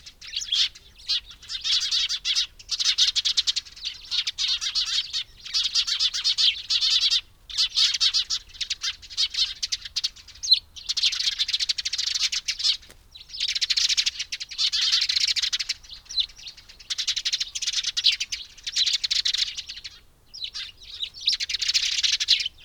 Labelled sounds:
Eurasian Tree Sparrow (Passer montanus)
- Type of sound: call